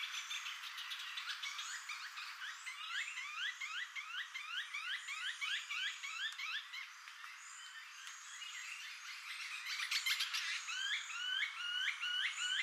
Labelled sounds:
Northern Barred Woodcreeper (Dendrocolaptes sanctithomae)
- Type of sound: song